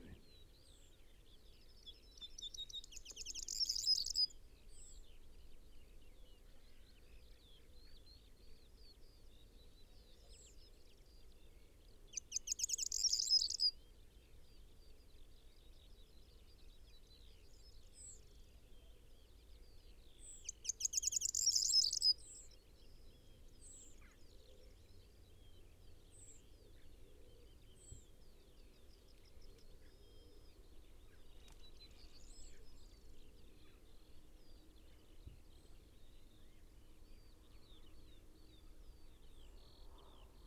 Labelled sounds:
Corn Bunting (Emberiza calandra)
- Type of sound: song
- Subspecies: calandra
- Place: Ryedale District (near West Lutton), North Yorkshire, England, United Kingdom
- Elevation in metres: 110
- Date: 2023-06-15 06:51